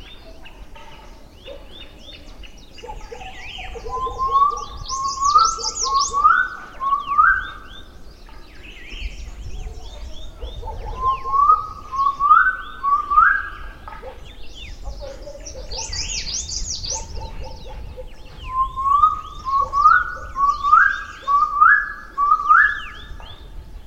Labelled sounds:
Hill Partridge (Arborophila torqueola)
- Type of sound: song